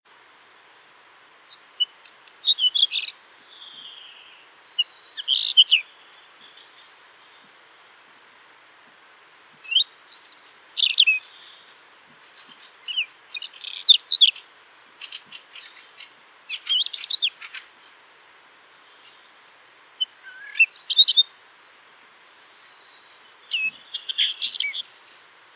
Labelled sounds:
Whinchat (Saxicola rubetra)
- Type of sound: song
- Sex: male
- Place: Lierne, Trøndelag, Norway
- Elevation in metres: 380
- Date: 2020-06-09 10:50